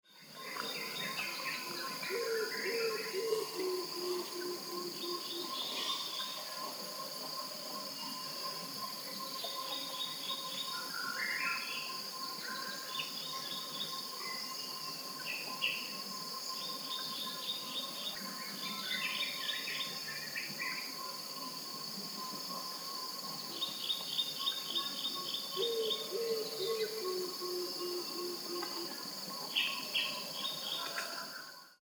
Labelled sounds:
Western Bronze-naped Pigeon (Columba iriditorques)
- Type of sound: song
- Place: Buhoma, Bwindi Impenetrable Forest, Uganda
- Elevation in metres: 1500
- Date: 2015-03-01 10:00
- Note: One of two individuals vocalizing, see XC245957. Habitat: primary evergreen forest